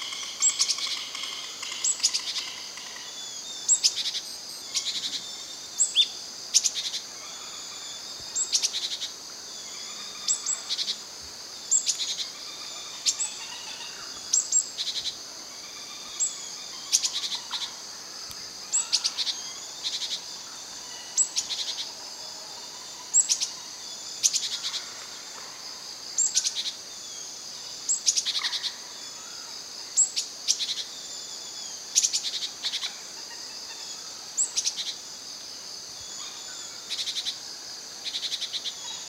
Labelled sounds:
Cinereous Tit (Parus cinereus)
- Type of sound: call